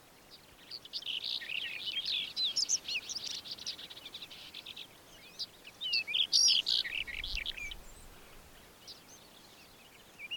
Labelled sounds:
Rufous-tailed Scrub Robin (Cercotrichas galactotes)
- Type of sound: song